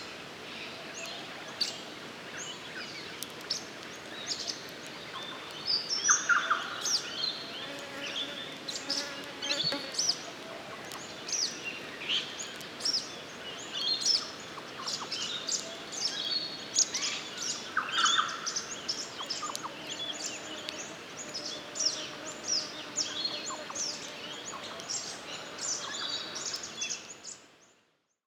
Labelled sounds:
Olive-backed Sunbird (Cinnyris jugularis)
- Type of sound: call
- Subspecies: frenatus
- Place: Twelve Mile Lagoon, Lakefield National Park, Queensland, Australia
- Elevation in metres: 50
- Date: 2018-09-04 08:00